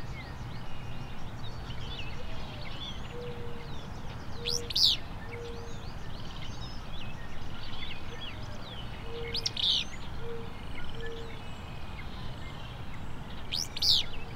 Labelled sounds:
Willow Flycatcher (Empidonax traillii)
- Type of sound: song